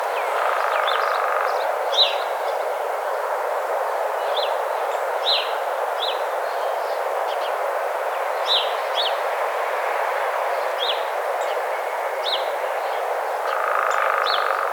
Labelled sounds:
Hairy Woodpecker (Leuconotopicus villosus)
- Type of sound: drumming
- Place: Rahway, Union County, New Jersey, United States
- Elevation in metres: 10
- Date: 2021-03-03 07:00
- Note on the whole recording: Suburbs